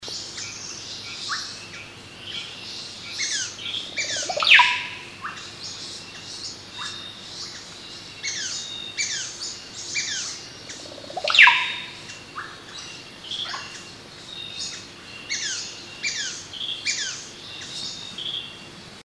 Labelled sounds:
Russet-backed Oropendola (Psarocolius angustifrons)
- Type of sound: call
- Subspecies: alfredi
- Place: Morona-Santiago: w-slope Cord. de Cutucú, Ecuador
- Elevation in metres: 1450
- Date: 2002-08-16